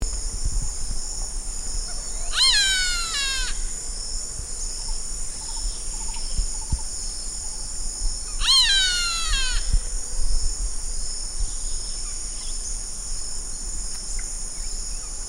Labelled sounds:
Slender-billed Kite (Helicolestes hamatus)
- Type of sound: song
- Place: Xambioá, Tocantins, Brazil
- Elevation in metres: 140
- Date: 2009-04-24 08:00